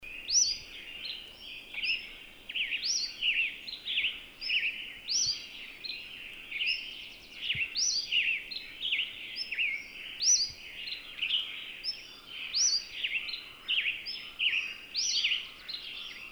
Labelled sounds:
Cordilleran Flycatcher (Empidonax occidentalis)
- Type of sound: dawn song
- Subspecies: hellmayri
- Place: Pinery Canyon, Chiricahua Mountains, Cochise County, Arizona, United States
- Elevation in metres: 2100
- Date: 2009-05-26 04:46
- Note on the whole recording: 1st recording of this individual; messy in one way, but a fun chorus